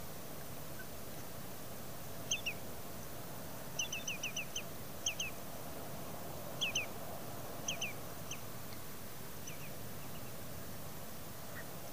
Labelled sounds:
Lesser Yellowlegs (Tringa flavipes)
- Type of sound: nocturnal flight call
- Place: Coddstown, Wexford, County Wexford, Ireland
- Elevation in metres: 0
- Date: 2022-04-19 03:00